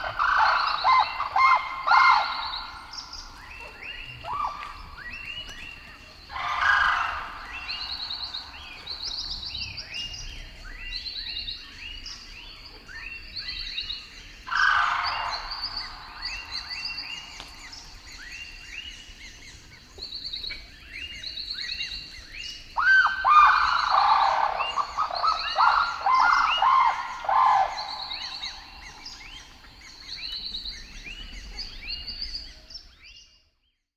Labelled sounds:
Sarus Crane (Antigone antigone)